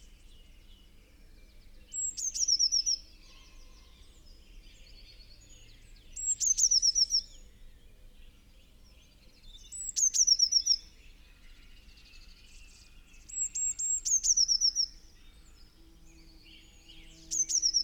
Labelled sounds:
Eurasian Blue Tit (Cyanistes caeruleus)
- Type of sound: song